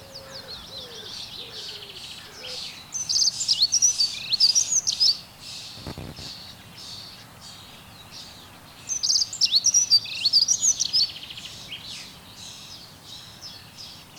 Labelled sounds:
Dunnock (Prunella modularis)
- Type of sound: song